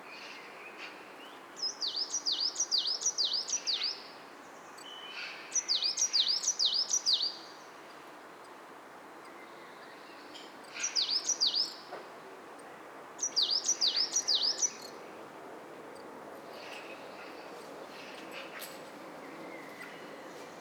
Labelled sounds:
Coal Tit (Periparus ater)
- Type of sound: song
- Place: Versailles, Yvelines, Île-de-France, France
- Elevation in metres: 110
- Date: 2018-05-02 06:30